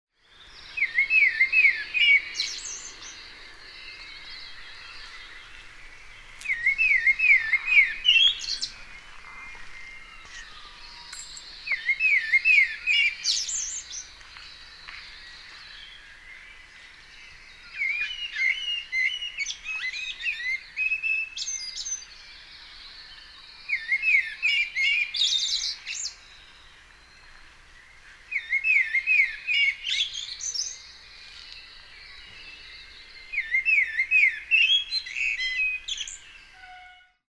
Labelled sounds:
Common Blackbird (Turdus merula)
- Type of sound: song
- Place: Bendigo area, Victoria, Australia
- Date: 2023-10-29 07:00